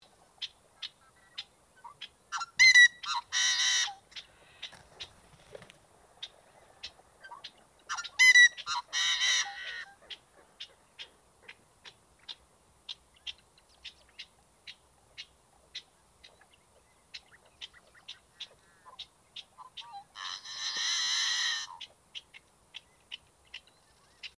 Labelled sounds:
Yellow-headed Blackbird (Xanthocephalus xanthocephalus)
- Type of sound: song
- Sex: male
- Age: adult
- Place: Catnip Reservoir, Washoe County, Nevada, United States
- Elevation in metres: 1800
- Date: 2019-06-22 06:00
- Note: About 10m away in cattail marsh on edge of a small pond amidst sagebrush steppe